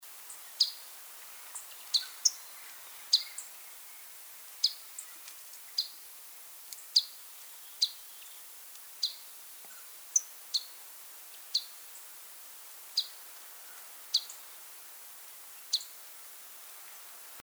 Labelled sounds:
Rufous-collared Sparrow (Zonotrichia capensis)
- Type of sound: call
- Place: Agua Blanca, Santa Cruz, Bolivia
- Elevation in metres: 500
- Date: 2001-09-25 06:00